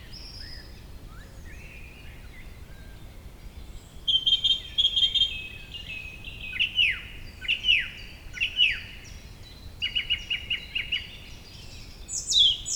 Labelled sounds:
Song Thrush (Turdus philomelos)
- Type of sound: song